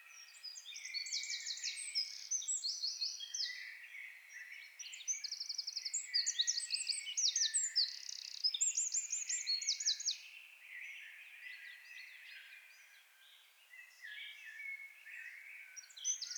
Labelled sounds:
Eurasian Wren (Troglodytes troglodytes)
- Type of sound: song
- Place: Stolowe Mts. National Park, Kłodzko County, Lower Silesian Voivodeship, Poland
- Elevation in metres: 700
- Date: 2020-03-29 5:40